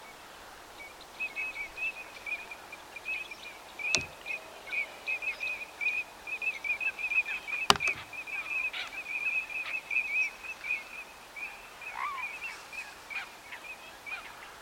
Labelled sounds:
Eurasian Teal (Anas crecca)
- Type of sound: call
- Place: Dacorum District (near Wilstone), Hertfordshire, England, United Kingdom
- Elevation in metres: 100
- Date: 2020-11-20 08:38